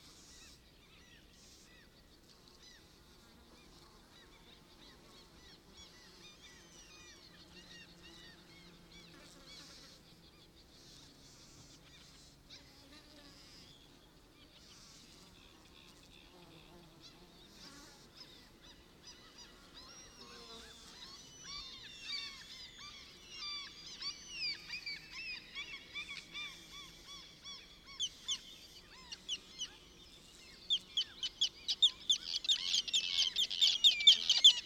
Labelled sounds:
Arctic Tern (Sterna paradisaea)